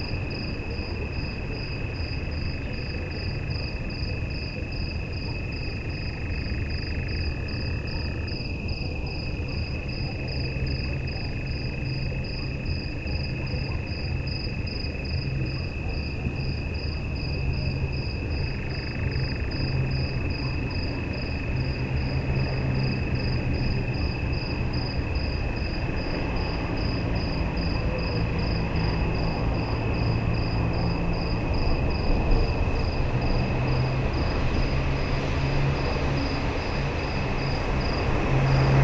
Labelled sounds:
European Nightjar (Caprimulgus europaeus)
- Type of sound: song